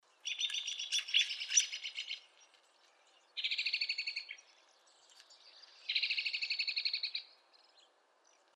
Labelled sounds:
American Robin (Turdus migratorius)
- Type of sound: call
- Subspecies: propinquus
- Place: Mesa El Campanero, Yécora, Sonora, Mexico
- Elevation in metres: 2100
- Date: 2018-05-16 10:31
- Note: two birds battling over something